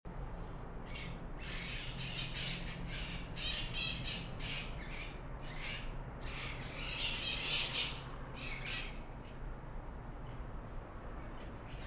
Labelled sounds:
Mitred Parakeet (Psittacara mitratus)
- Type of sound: call, flight call
- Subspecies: mitratus
- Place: Santa Cruz de la Sierra, Provincia de Andrés Ibáñez, Departamento de Santa Cruz, Bolivia
- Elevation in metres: 420
- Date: 2016-09-04 14:00
- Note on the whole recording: Flock of 20+ birds (belonging to an introduced population) feeding in mango tree in garden of hotel and occasionally flying round